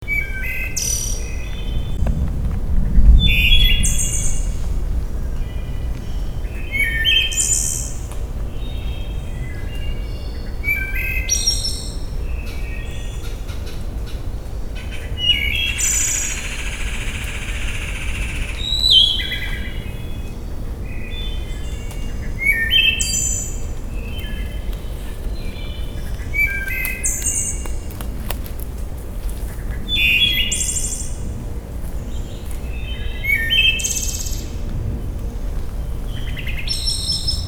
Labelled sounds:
Wood Thrush (Hylocichla mustelina)
- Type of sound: song
- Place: Glen Cove, Nassau, New York, United States
- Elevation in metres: 0
- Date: 2013-07-08 08:30